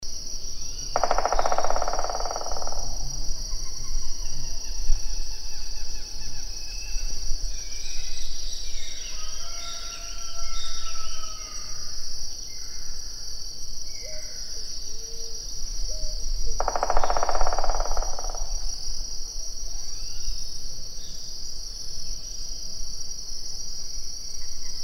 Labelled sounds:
Lineated Woodpecker (Dryocopus lineatus)
- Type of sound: drumming
- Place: Reserva Ecológica de Guapi Açu (REGUA), RJ, Brazil
- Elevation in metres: 30
- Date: 2014-10-14 06:50
- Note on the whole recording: Drumming sequence from bird near the top of a palm, not far from main guest lodge